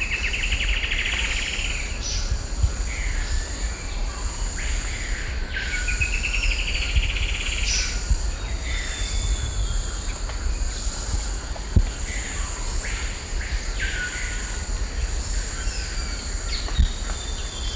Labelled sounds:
Pygmy Antwren (Myrmotherula brachyura)
- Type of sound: song